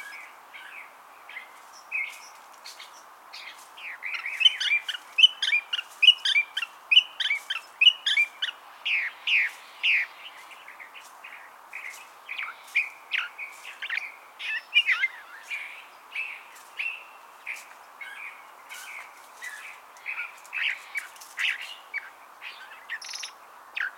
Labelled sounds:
California Thrasher (Toxostoma redivivum)